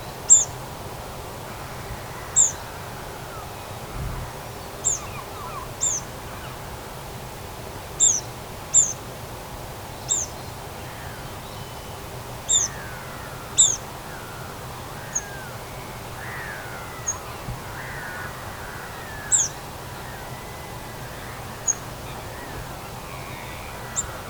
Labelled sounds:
Olive-backed Pipit (Anthus hodgsoni)
- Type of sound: call
- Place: Gedser Odde, Gedser Point, most southern point of Scandinavia, Denmark
- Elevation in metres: 8
- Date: 2014-09-29 06:50